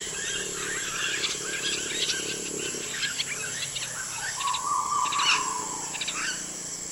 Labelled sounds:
White-rumped Triller (Lalage leucopygialis)
- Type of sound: call
- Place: Bogani Nani Wartabone National Park, Sulawesi, Indonesia
- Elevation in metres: 360
- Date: 2014-09-15 15:30